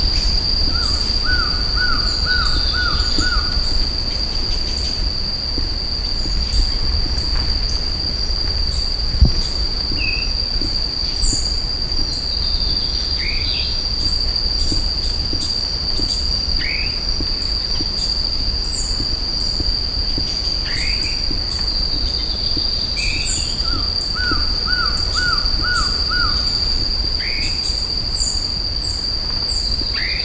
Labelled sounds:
Black-throated Trogon (Trogon rufus)
- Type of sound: song
- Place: PP Urugua-i, Misiones, Argentina
- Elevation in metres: 320
- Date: 2019-04-04 08:00